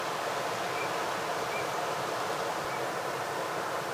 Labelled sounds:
Eurasian Teal (Anas crecca)
- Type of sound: nocturnal flight call
- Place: Montpellier, Hérault, Occitanie, France
- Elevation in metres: 40
- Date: 2023-03-05 01:13